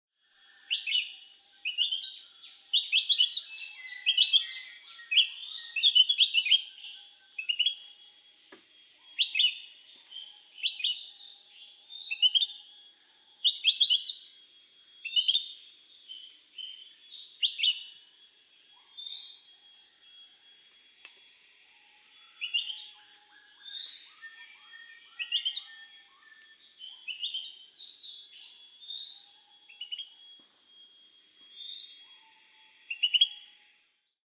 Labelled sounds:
Spectacled Bulbul (Ixodia erythropthalmos)
- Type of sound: song
- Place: Swamp loop. Taman Negara, Pahang, Malaysia
- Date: 2014-06-06 07:15